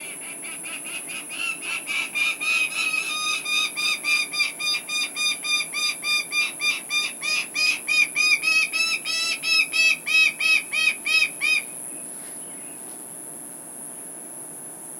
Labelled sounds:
Peregrine Falcon (Falco peregrinus)
- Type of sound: begging call, call
- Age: juvenile
- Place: Yehliu Geopark, Wanli District, New Taipei City, Taiwan
- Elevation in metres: 50
- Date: 2013-06-30 10:00